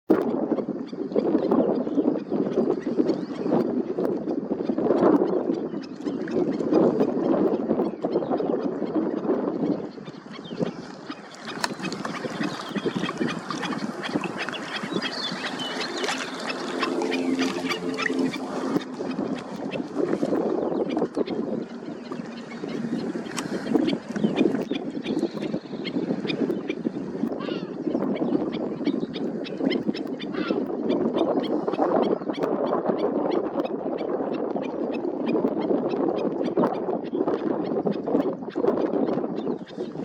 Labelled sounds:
Kelp Gull (Larus dominicanus)
- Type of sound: aberrant
- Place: Baraived (near Coro), Falcón, Falcón, Venezuela
- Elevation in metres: 5
- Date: 2021-07-18 09:00